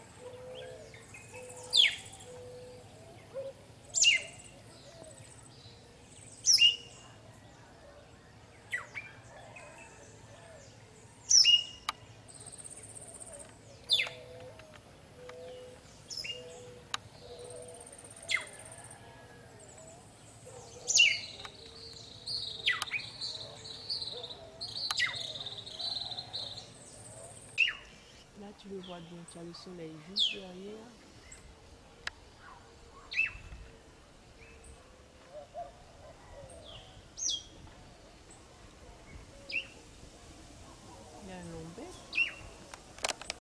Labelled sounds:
Pearly-eyed Thrasher (Margarops fuscatus)
- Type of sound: song